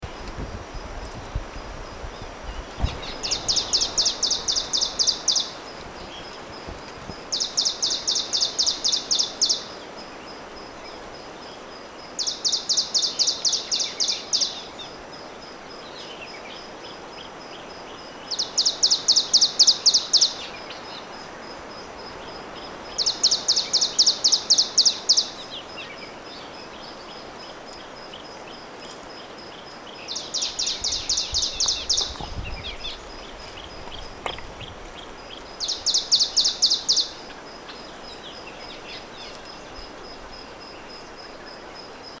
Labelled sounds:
Chapin's Apalis (Apalis chapini)
- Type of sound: song
- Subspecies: strausae
- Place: Malawi, Nyika NP, Acacia stand, Northern Region
- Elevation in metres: 1900
- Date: 2015-11-30 10:43